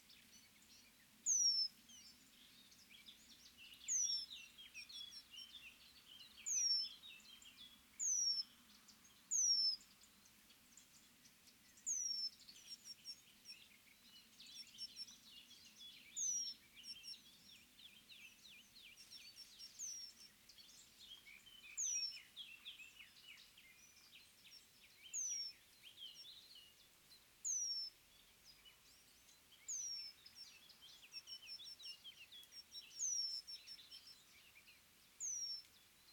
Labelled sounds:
Eurasian Penduline Tit (Remiz pendulinus)
- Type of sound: call
- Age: adult
- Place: Purbach am Neusiedler See, Eisenstadt-Umgebung, Burgenland, Austria
- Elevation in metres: 120
- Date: 2023-03-31 16:30